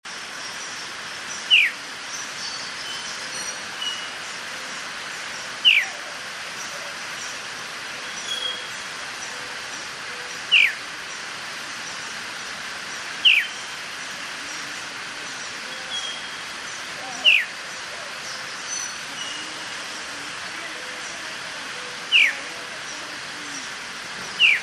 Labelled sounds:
Red-legged Thrush (Turdus plumbeus)
- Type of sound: call
- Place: Playa Bávaro, Punta Cana, Dominican Republic
- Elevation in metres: 5
- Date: 2012-06-09 07:00
- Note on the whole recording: Some people talking in the background